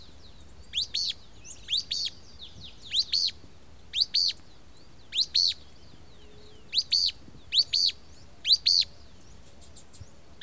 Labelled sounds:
Pale-breasted Spinetail (Synallaxis albescens)
- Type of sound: song
- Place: Poções, Bahia, Brazil
- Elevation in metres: 950
- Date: 2016-05-20 08:30